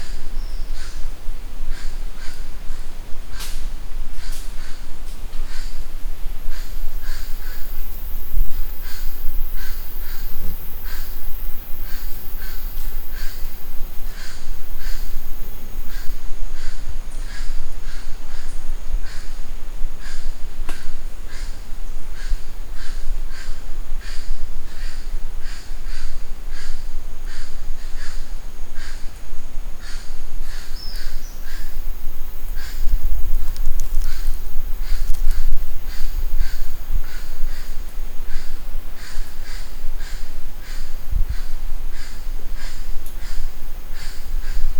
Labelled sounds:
White-headed Wren (Campylorhynchus albobrunneus)
- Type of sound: song
- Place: Sinai, Darién Province, Panama
- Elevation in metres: 60
- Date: 2019-02-12 11:42